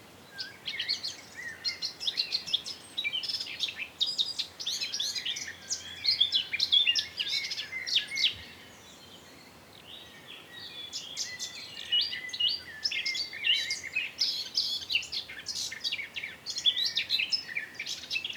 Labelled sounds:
Eurasian Blackcap (Sylvia atricapilla)
- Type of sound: song